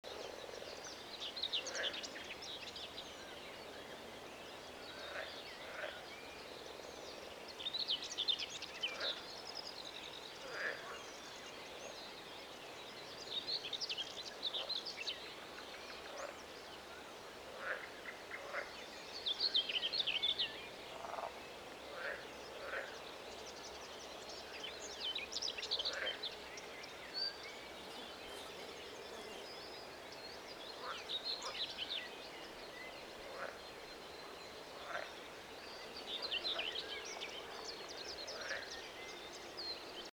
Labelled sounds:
Common Whitethroat (Curruca communis)
- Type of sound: song
- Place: Bagno Całowanie - Mazowiecki Park Krajobrazowy, Poland
- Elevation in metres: 98
- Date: 2012-05-27 07:40